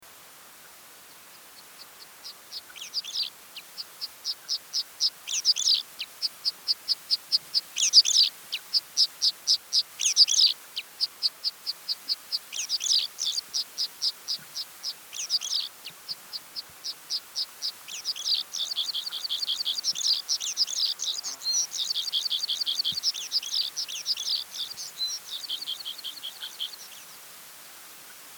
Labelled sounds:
Blyth's Pipit (Anthus godlewskii)
- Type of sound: song
- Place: Barig, rocky slopes, Nariinteel, Övörkhangai, Mongolia
- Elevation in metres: 2700
- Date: 2017-05-31 10:19